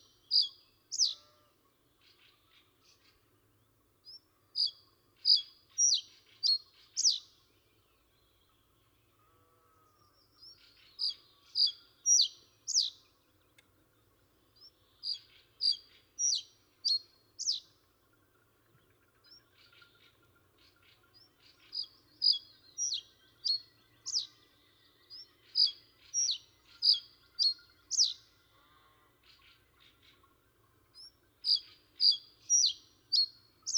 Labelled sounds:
Common Reed Bunting (Emberiza schoeniclus)
- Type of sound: song